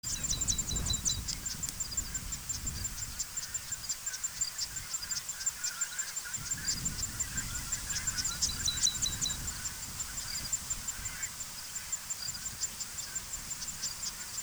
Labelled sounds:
Grass Wren (Cistothorus platensis)
- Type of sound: song
- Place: Sacramento, Minas Gerais, Brazil
- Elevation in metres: 1300
- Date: 2012-09-15 12:10